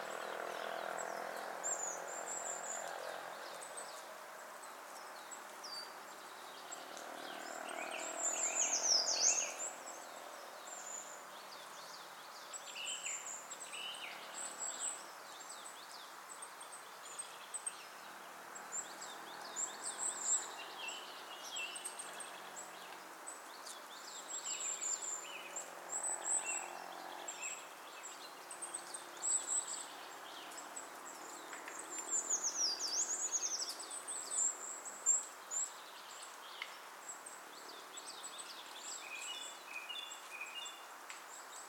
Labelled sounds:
Eurasian Treecreeper (Certhia familiaris)